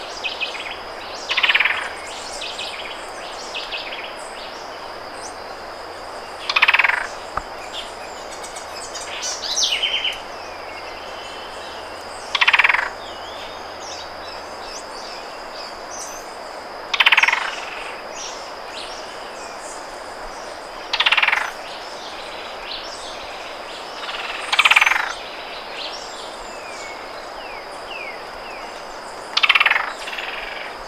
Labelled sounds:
Slaty Spinetail (Synallaxis brachyura)
- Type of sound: song
- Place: Mindo (near San Carlos), Cantón San Miguel de Los Bancos, Pichincha, Ecuador
- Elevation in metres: 1300
- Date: 2023-11-15 07:02